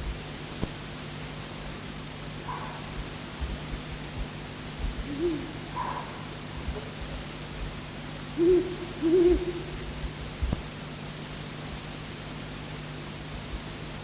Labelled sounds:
Pere David's Owl (Strix davidi)
- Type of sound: song